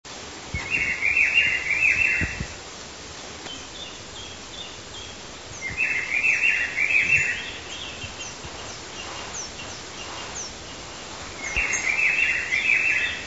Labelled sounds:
Rufous-browed Peppershrike (Cyclarhis gujanensis)
- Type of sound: song
- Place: Caraca Monastery, Minas Gerais, Brazil
- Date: 1997-09-23